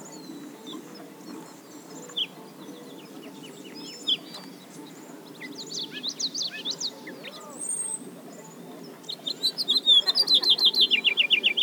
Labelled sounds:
Common Yellowthroat (Geothlypis trichas)
- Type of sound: song